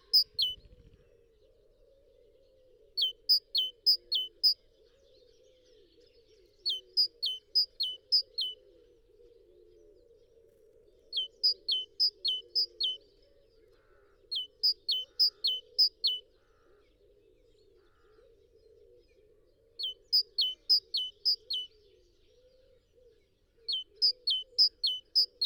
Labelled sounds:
Great Tit (Parus major)
- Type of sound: song